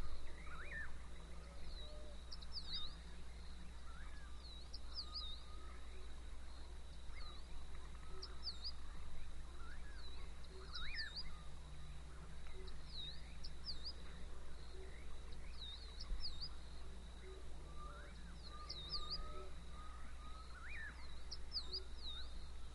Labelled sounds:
Spot-tailed Nightjar (Hydropsalis maculicaudus)
- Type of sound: song